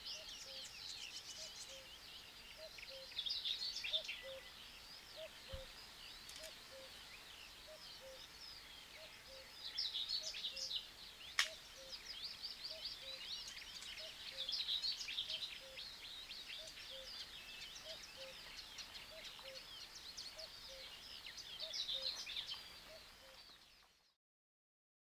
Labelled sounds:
Common Whitethroat (Curruca communis)